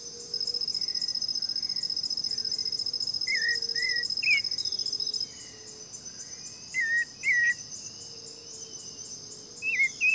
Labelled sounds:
Pale-breasted Thrush (Turdus leucomelas)
- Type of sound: dawn song